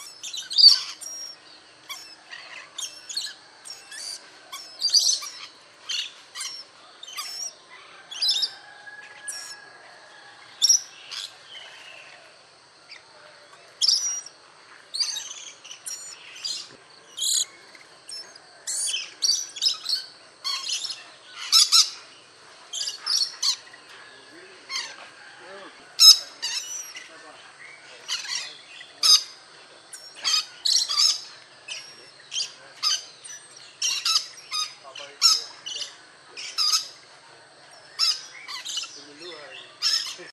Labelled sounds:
Sunset Lorikeet (Trichoglossus forsteni)
- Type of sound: call